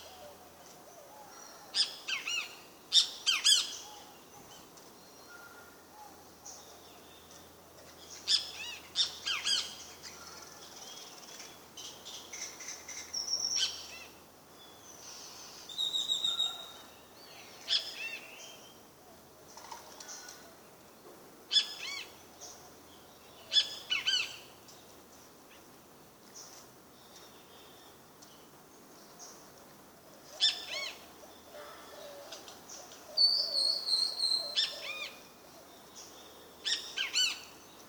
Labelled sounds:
Great Kiskadee (Pitangus sulphuratus)
- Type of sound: call